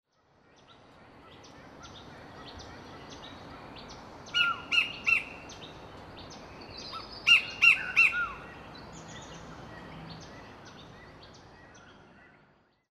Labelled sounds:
Torresian Kingfisher (Todiramphus sordidus)
- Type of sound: call
- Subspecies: sordidus
- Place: Cairns, Queensland, Australia
- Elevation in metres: 0
- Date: 2015-08-11 06:00